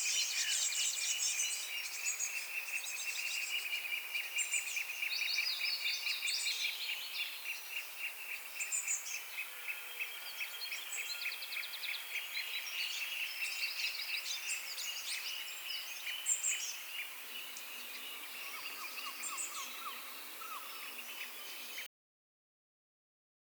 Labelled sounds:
Eurasian Oystercatcher (Haematopus ostralegus)